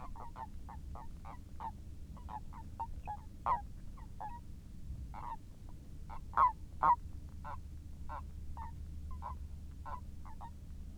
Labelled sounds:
Common Toad (Bufo bufo)
- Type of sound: advertisement call